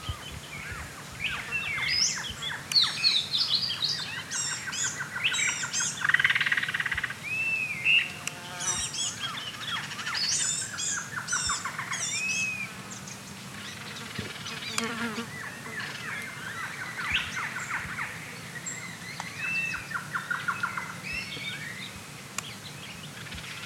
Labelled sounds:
Citreoline Trogon (Trogon citreolus)
- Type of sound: song